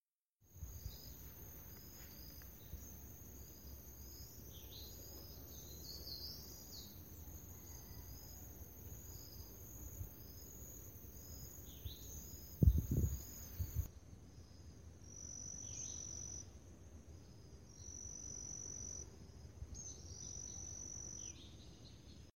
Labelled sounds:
Greenish Elaenia (Myiopagis viridicata)
- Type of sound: song, chouic, una especie de chouic
- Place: Capital, Misiónes, Argentina
- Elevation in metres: 100
- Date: 2016-02-26 08:30